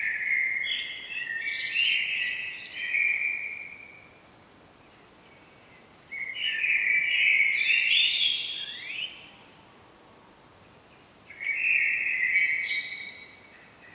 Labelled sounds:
Common Blackbird (Turdus merula)